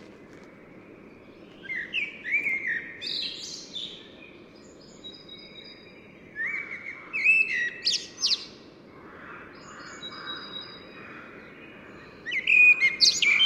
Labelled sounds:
Common Blackbird (Turdus merula)
- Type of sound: song